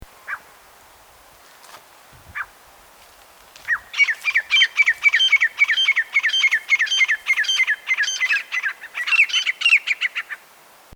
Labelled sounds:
Grey Francolin (Ortygornis pondicerianus)
- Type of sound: call
- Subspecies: interpositus
- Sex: male
- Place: Tal Chapar, Rajasthan, India
- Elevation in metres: 300
- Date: 2012-12-26 13:12